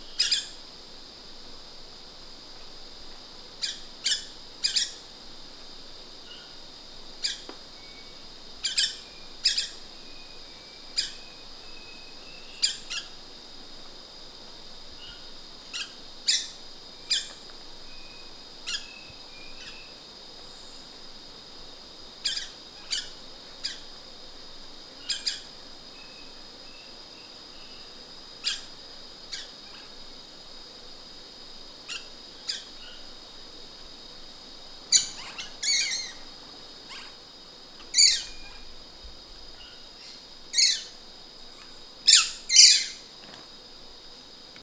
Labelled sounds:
Duchess Lorikeet (Charmosynoides margarethae)
- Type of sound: call